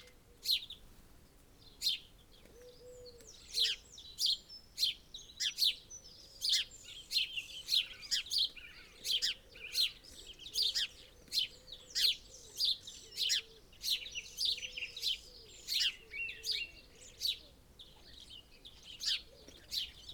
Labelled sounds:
House Sparrow (Passer domesticus)
- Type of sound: call